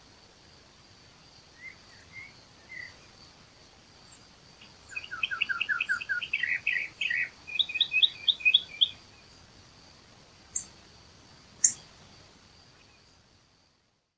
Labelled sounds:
Eastern Orphean Warbler (Curruca crassirostris)
- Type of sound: song